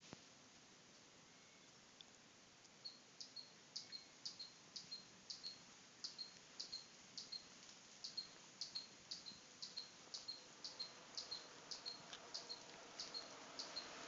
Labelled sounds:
White-eared Hummingbird (Basilinna leucotis)
- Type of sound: call
- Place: Tepic, Nayarit, Mexico
- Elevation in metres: 1300
- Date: 2015-03-01 14:51